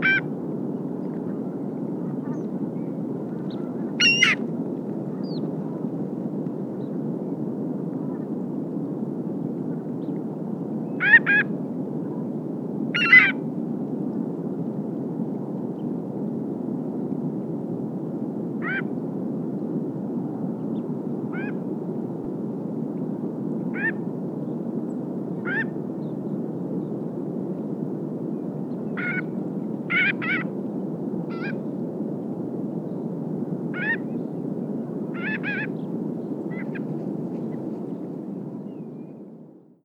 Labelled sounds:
Marbled Godwit (Limosa fedoa)
- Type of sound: call